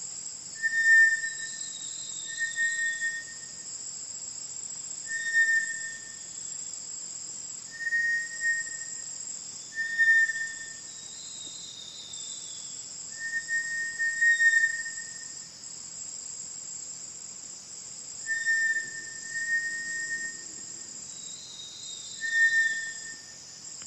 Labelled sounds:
Cinereous Tinamou (Crypturellus cinereus)